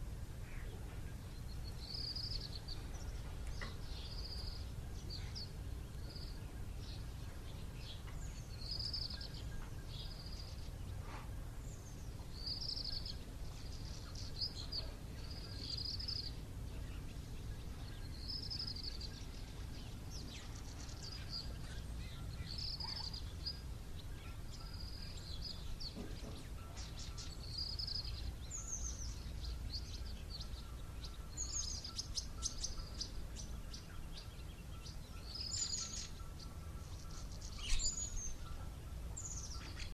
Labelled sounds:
Black Redstart (Phoenicurus ochruros)
- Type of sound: song